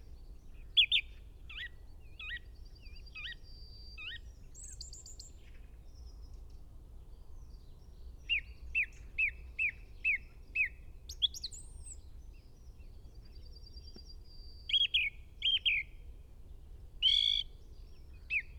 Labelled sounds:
Song Thrush (Turdus philomelos)
- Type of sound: song